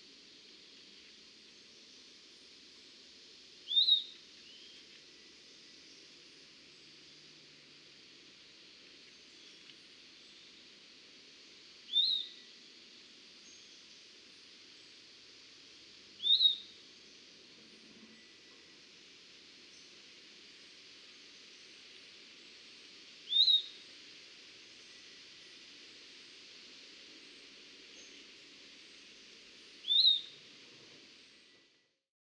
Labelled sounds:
Piratic Flycatcher (Legatus leucophaius)